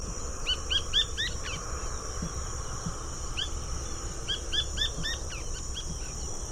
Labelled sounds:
Rufous-breasted Spinetail (Synallaxis erythrothorax)
- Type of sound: song
- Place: Minatitlan, refineria de SAnta Alejandrina, Veracruz, Mexico
- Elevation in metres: 40
- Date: 2015-07-28 06:30